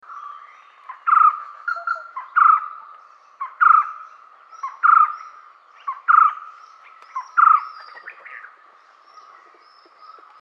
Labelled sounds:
White-cheeked Barbet (Psilopogon viridis)
- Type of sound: song
- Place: Thattekad Bird Sanctuary nr Periyar River, Ernakulam, Kerala, India
- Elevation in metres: 60
- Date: 2016-02-02 08:38